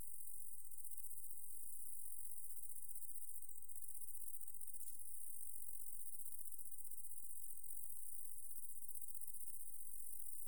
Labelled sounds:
Great Green Bush-cricket (Tettigonia viridissima)
- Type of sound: calling song
- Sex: male
- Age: adult
- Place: Epirus, Konitsa, near old bridge, Greece
- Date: 2023-07-18 23:04